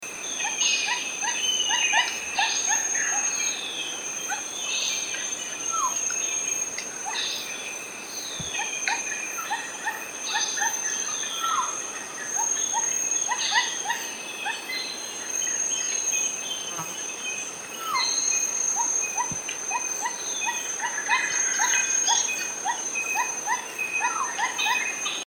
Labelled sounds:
Black Dwarf Hornbill (Horizocerus hartlaubi)
- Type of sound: call
- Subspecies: hartlaubi
- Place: Nyamibe Forest (South), Ghana
- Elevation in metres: 200
- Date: 2016-04-14